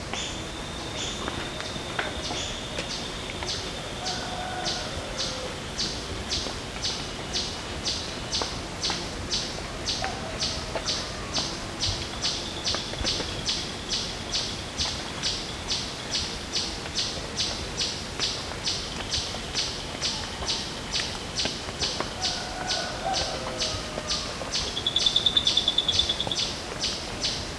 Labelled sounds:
Sparkling Violetear (Colibri coruscans)
- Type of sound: song
- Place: Zona Amortiguación PNN Cueva de los Guacharos, El Diviso, Acevedo, Huila, Colombia
- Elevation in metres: 1950
- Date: 2005-08-17